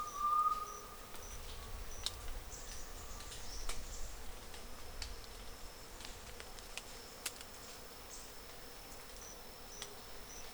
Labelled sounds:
Undulated Tinamou (Crypturellus undulatus)
- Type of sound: song